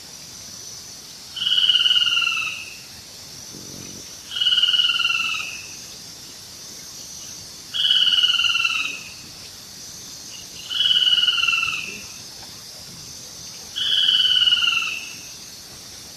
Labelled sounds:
Chestnut-crowned Foliage-gleaner (Automolus rufipileatus)
- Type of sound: song
- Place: Saül, French Guiana
- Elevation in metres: 200
- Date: 2014-07-04 08:30
- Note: noise reduced